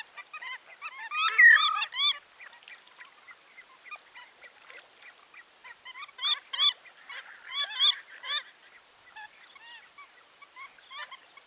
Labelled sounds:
Hooded Grebe (Podiceps gallardoi)